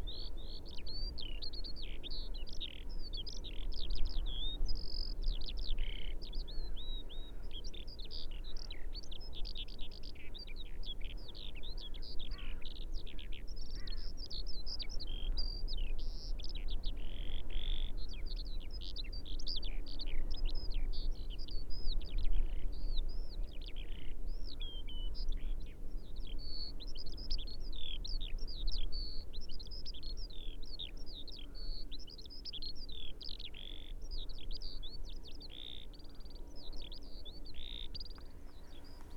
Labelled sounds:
Eurasian Skylark (Alauda arvensis)
- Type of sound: song